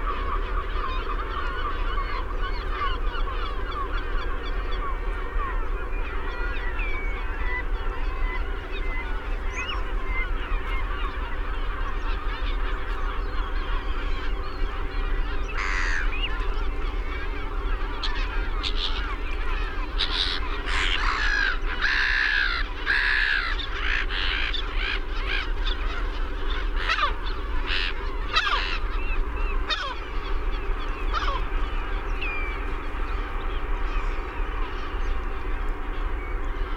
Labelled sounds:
Black-headed Gull (Chroicocephalus ridibundus)
- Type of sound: call